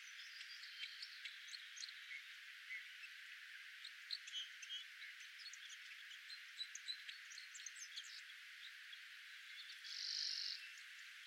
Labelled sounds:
Parrot Crossbill (Loxia pytyopsittacus)
- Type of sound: song
- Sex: male
- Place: Målselv, Troms, Norway
- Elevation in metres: 280
- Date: 2007-06-17 05:30